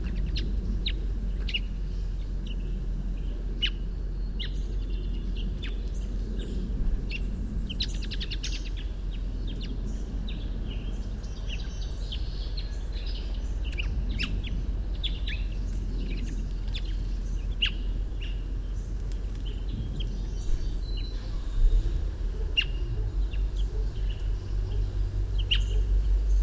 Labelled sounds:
Grey Silky-flycatcher (Ptiliogonys cinereus)
- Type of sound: call
- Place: Mx, Distrito Federal, Lomas de Bezares, Calle Colina, Mexico
- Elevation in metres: 2400
- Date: 2016-09-25 08:30
- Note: WILDTRONICS MONO AMPLIFIED DR 05